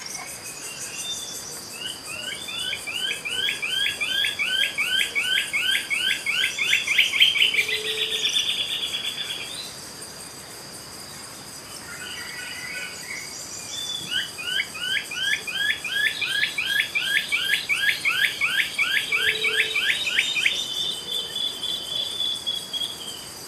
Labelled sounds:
Planalto Woodcreeper (Dendrocolaptes platyrostris)
- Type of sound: song
- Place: Setor Samambaia, mata seca, perto da UFG-Agronomia, Goiânia-Goiás, Brazil
- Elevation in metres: 750
- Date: 2022-01-24 6:58